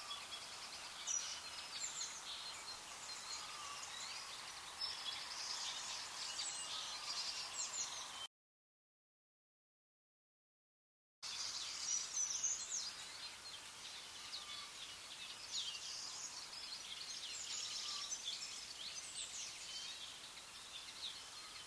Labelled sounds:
Short-toed Treecreeper (Certhia brachydactyla)